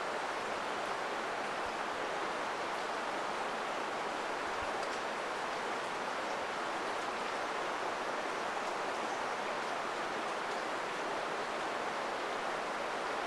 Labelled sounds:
Andean Cock-of-the-rock (Rupicola peruvianus)
- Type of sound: song